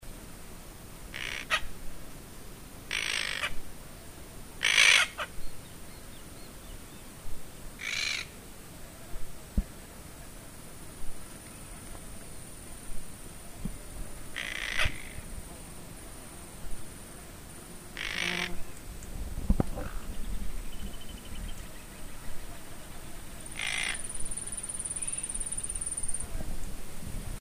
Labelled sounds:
Monk Parakeet (Myiopsitta monachus)
- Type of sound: call
- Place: Estancia La Sirena, Ruta 40 y 42, San Martin, Corrientes, Argentina
- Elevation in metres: 50
- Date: 2011-11-27